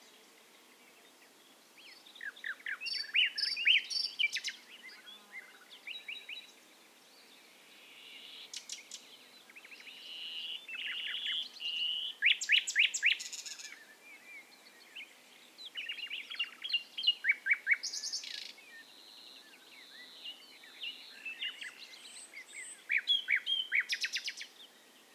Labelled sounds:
Common Nightingale (Luscinia megarhynchos)
- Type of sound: song